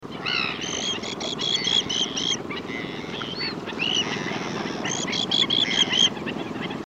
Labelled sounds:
South American Tern (Sterna hirundinacea)
- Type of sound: call
- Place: Pacoa saltpans, Santa Elena, Ecuador
- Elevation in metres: 0
- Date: 2010-08-13 8:15
- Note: Call from a juvenile fishing. The higher pitcher shrills is the Tern